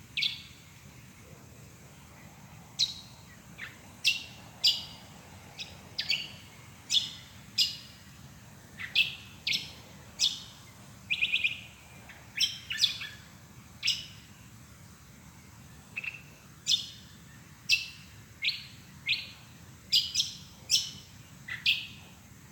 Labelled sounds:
Brown Honeyeater (Lichmera indistincta)
- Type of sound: dawn song